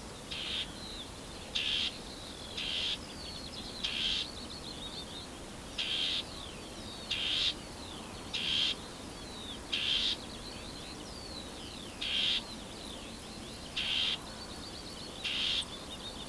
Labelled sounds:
Common Whitethroat (Curruca communis)
- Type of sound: alarm call